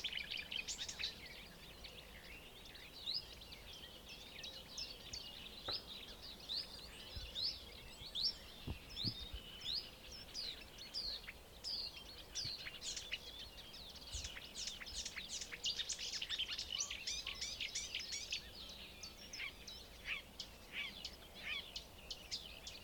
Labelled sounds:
Marsh Warbler (Acrocephalus palustris)
- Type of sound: song